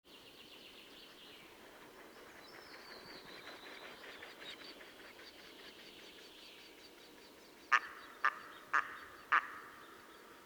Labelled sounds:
Red-throated Loon (Gavia stellata)
- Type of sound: flight call
- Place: Tivedens National Park, Västergötland, Sweden
- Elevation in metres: 170
- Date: 2014-06-15 08:18